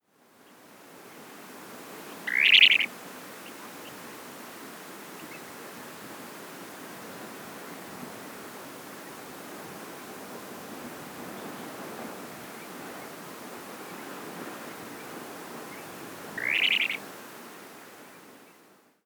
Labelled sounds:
Kentish Plover (Charadrius alexandrinus)
- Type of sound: song
- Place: Arles, Bouches-du-Rhône, Provence-Alpes-Côte d'Azur, France
- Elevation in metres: 0
- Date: 2020-06-03 19:00